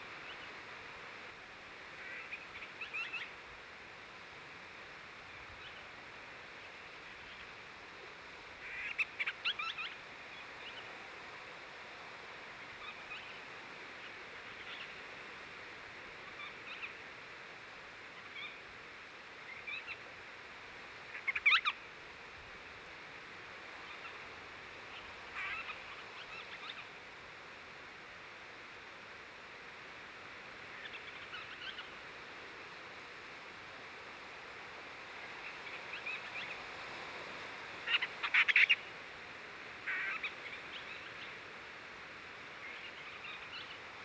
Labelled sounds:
Band-rumped Storm Petrel (Hydrobates castro)
- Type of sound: song
- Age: adult
- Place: Roque de Tierra de Anaga, Santa Cruz de Tenerife, Canary Islands, Spain
- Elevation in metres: 140
- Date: 2020-10-15 20:00
- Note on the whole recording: Courtship season at the colony